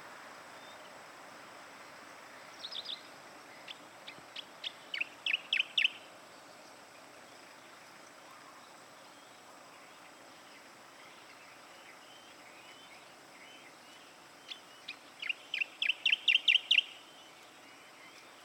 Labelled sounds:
Striated Grassbird (Megalurus palustris)
- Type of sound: song